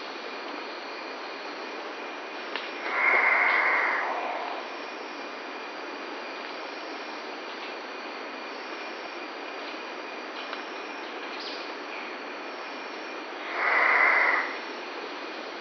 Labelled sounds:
Capuchinbird (Perissocephalus tricolor)
- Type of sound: call